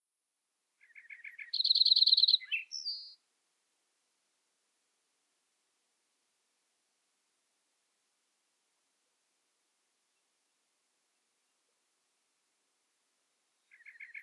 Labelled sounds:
Lincoln's Sparrow (Melospiza lincolnii)
- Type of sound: song
- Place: Unorganized Yukon, Yukon, Yukon, Canada
- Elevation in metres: 700
- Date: 2017-06-23 02:15